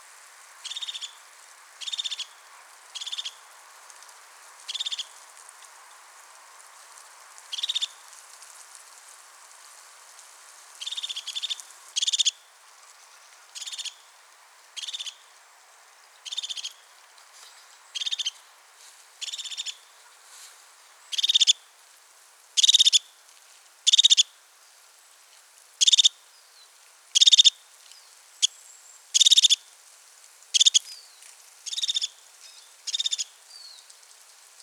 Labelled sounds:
European Crested Tit (Lophophanes cristatus)
- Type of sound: song